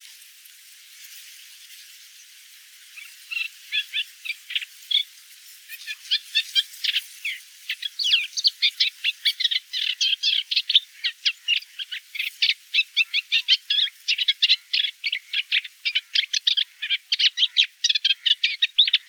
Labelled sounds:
Moustached Warbler (Acrocephalus melanopogon)
- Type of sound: song
- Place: Braccagni, Grosseto, Italy
- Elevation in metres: 30
- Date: 2012-03-19 14:30
- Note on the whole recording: three diagnostic whistling syllables after 1'